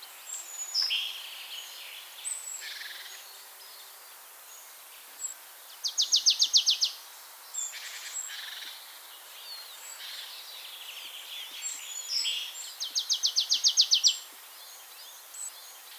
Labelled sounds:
Marsh Tit (Poecile palustris)